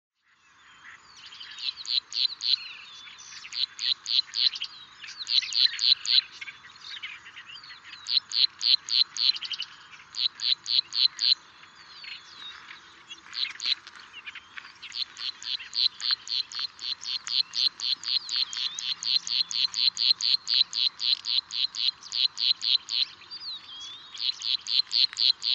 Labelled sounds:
Black-chested Prinia (Prinia flavicans)